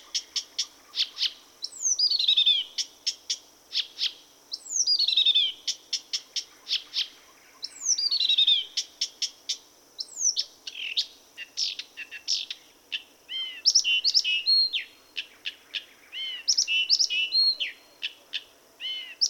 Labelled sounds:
Blyth's Reed Warbler (Acrocephalus dumetorum)